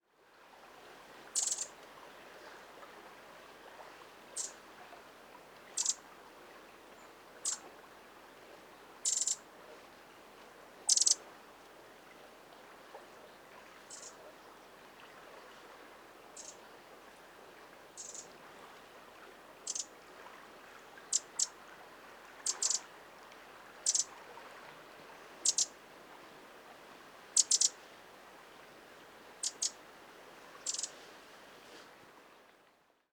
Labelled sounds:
Eurasian Wren (Troglodytes troglodytes)
- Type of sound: alarm call
- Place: Kallaste, Tartu maakond, Estonia
- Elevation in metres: 40
- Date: 2023-11-05 09:00